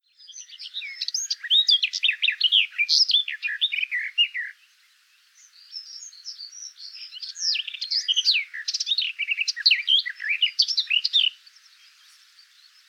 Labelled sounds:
Garden Warbler (Sylvia borin)
- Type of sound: song
- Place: Badra-Kleiner Eller, Kyffhaeuser, Thueringen, Germany
- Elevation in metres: 230